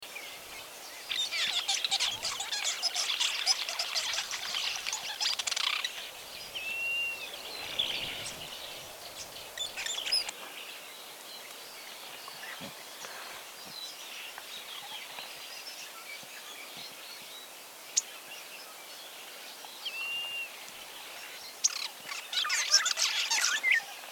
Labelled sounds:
Lesser Masked Weaver (Ploceus intermedius)
- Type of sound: song
- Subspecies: intermedius
- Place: Tarangire National Park, Tanzania
- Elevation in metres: 1200
- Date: 2017-10-29 11:10
- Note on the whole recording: I'm not totally convinced that this isn't Lesser Masked Weaver, but I only saw Black-necked. However, I wasn't able to get out of the vehicle to walk around